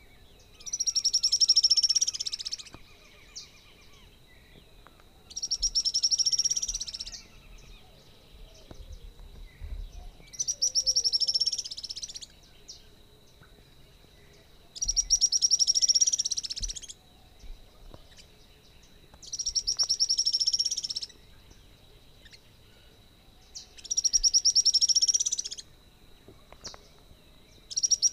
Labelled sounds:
Stripe-crowned Spinetail (Cranioleuca pyrrhophia)
- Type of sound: song